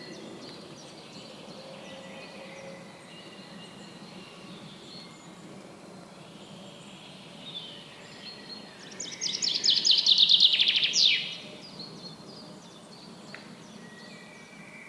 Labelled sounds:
Common Chaffinch (Fringilla coelebs)
- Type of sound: song